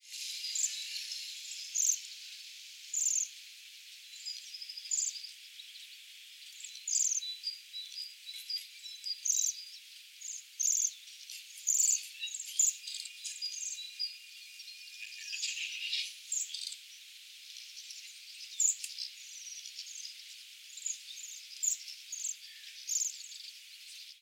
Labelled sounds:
Bohemian Waxwing (Bombycilla garrulus)
- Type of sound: call
- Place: Gießen, Gießen, Hessen, Germany
- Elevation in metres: 160
- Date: 2020-01-18 10:00